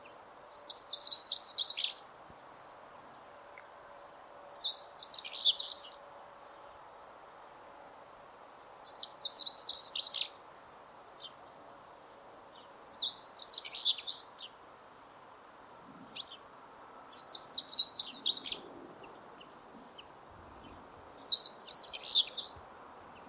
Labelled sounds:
European Stonechat (Saxicola rubicola)
- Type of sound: song
- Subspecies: rubicola
- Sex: male
- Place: Therwil, Arlesheim District, Basel-Landschaft, Switzerland
- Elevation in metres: 320
- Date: 2022-03-23 08:30
- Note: highpass and noise reduction